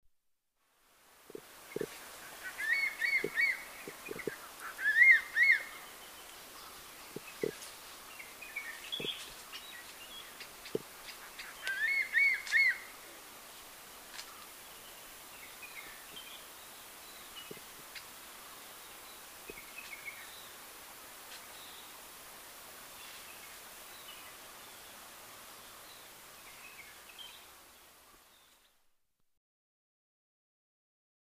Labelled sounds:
Crested Serpent Eagle (Spilornis cheela)
- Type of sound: call
- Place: Pothumedu, Munnar, Kerala, India
- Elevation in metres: 1800
- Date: 2006-02-12